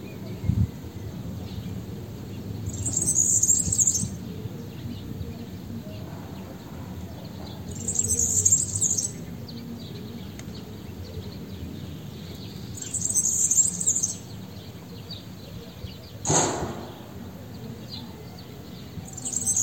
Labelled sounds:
European Serin (Serinus serinus)
- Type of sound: song